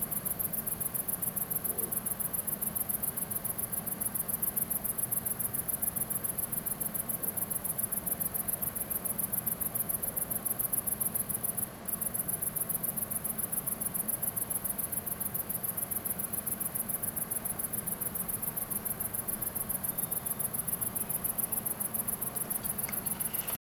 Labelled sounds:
Great Green Bush-cricket (Tettigonia viridissima)